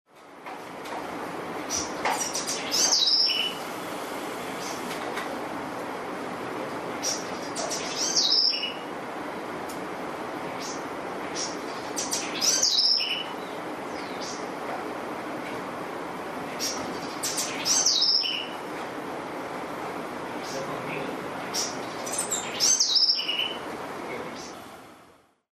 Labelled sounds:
House Wren (Troglodytes aedon)
- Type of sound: song
- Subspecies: albicans
- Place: Maldonado, Carchi, Ecuador
- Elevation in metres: 1900
- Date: 2014-08-23 08:30